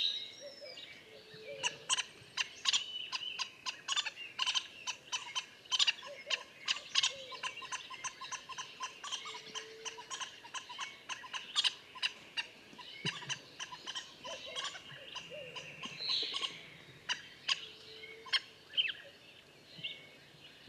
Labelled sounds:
Pale-billed Woodpecker (Campephilus guatemalensis)
- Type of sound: call